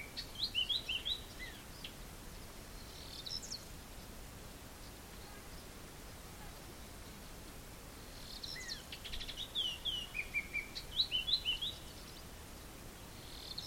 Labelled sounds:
Layard's Warbler (Curruca layardi)
- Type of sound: song